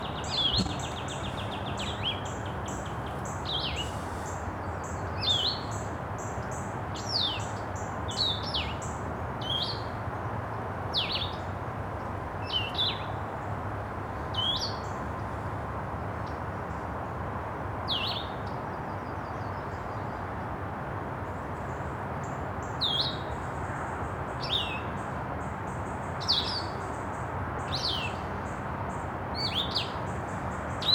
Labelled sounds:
Blue-headed Vireo (Vireo solitarius)
- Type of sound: song
- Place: 10 (near Shreveport), Bossier Parish, Louisiana, United States
- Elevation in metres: 50
- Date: 2014-04-16 07:41
- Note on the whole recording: Fol XC216779 Myrtle Warblers, others singing in earnest throughout the woods this day